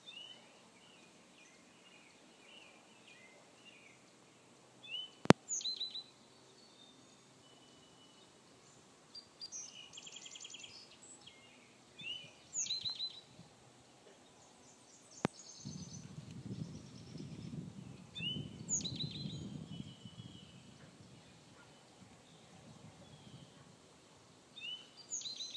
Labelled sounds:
Nashville Warbler (Leiothlypis ruficapilla)
- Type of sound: song